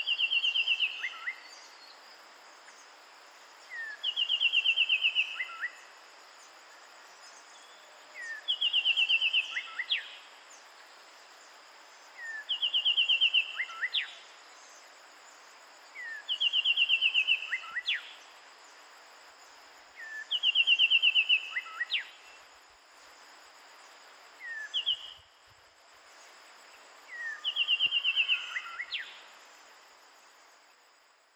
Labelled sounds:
Grey-capped Warbler (Eminia lepida)
- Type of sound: song